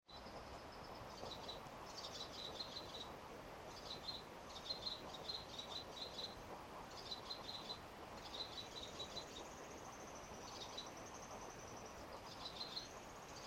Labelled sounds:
Black-chinned Yuhina (Yuhina nigrimenta)
- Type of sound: call
- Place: Timbrong, West Sikkim, Sikkim, India
- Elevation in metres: 1700
- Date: 2016-02-05 10:00